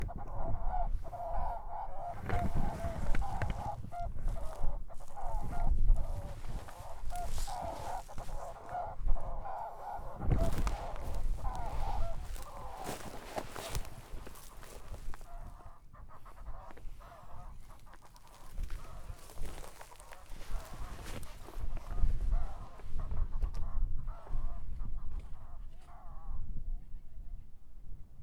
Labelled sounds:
Slender-billed Prion (Pachyptila belcheri)
- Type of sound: call, song
- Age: adult
- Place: Mayes island, France
- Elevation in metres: 20
- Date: 2022-01-12 00:00